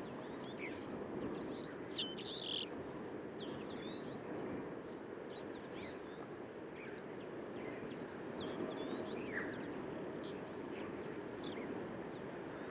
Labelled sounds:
Twite (Linaria flavirostris)